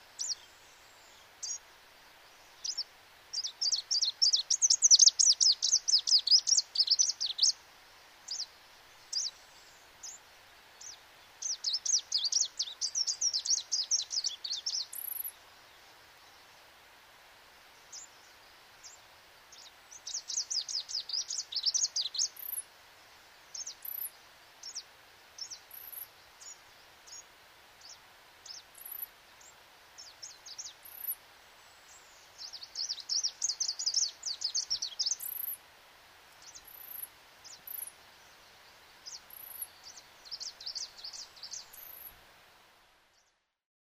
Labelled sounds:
Greenish Warbler (Phylloscopus trochiloides)
- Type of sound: song and call